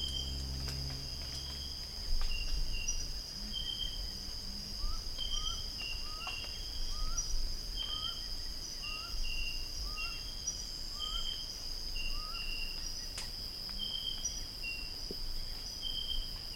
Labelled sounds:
Laughing Falcon (Herpetotheres cachinnans)
- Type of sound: call